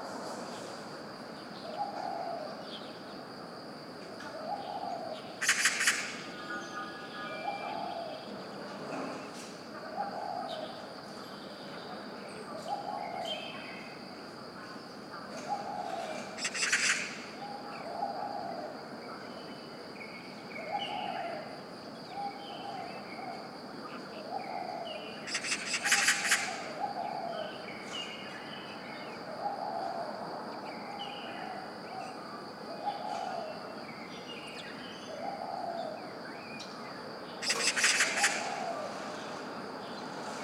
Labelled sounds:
Oriental Magpie (Pica serica)
- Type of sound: call